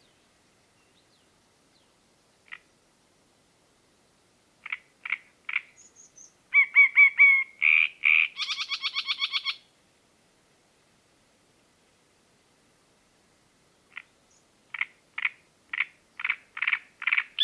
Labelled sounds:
Great Reed Warbler (Acrocephalus arundinaceus)
- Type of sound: song